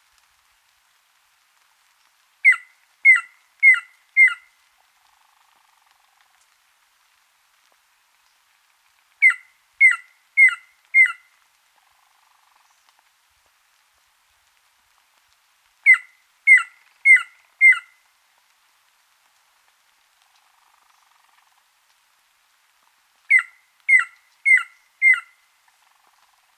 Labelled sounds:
Cajamarca Antpitta (Grallaria cajamarcae)